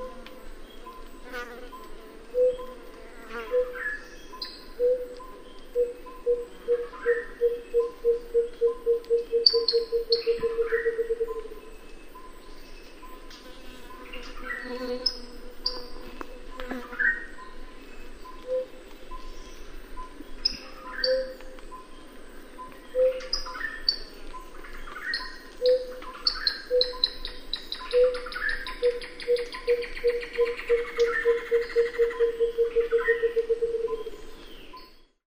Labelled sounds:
Blue-headed Wood Dove (Turtur brehmeri)
- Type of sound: song